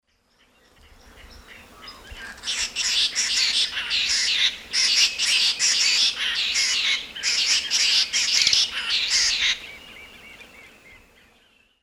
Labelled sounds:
Fasciated Wren (Campylorhynchus fasciatus)
- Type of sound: song, songs
- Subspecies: pallescens
- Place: Loja: Lalamor, Ecuador
- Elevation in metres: 150